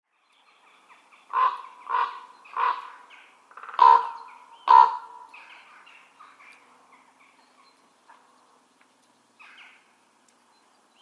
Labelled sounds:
Northern Raven (Corvus corax)
- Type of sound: call
- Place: Elistvere, Tartu vald, Tartu Maakond, Estonia
- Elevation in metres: 60
- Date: 2018-01-19 08:43
- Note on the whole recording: Recorded from webcam Elistvere Animal Park, Tartu vald, Tartu Maakond, Estonia